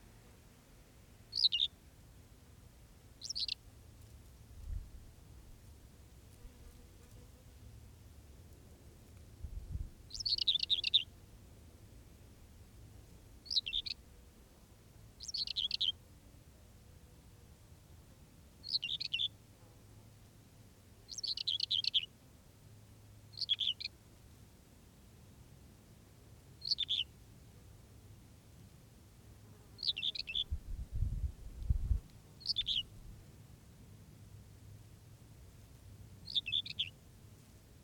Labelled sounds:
Common Whitethroat (Curruca communis)
- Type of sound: song
- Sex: male
- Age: adult
- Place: Arrondissement de Castellane (near Demandolx), Alpes-de-Haute-Provence, Provence-Alpes-Côte d'Azur, France
- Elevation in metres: 1700
- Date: 2022-05-13 12:05